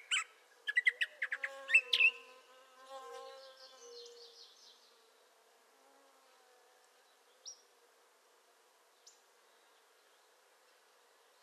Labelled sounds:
Curve-billed Thrasher (Toxostoma curvirostre)